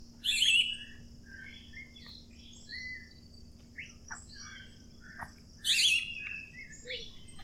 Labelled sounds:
Large Cuckooshrike (Coracina macei)
- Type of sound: song
- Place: Chidiya Tapu, South Andaman, Andaman and Nicobar Islands, India
- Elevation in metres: 60
- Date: 2019-05-02 07:00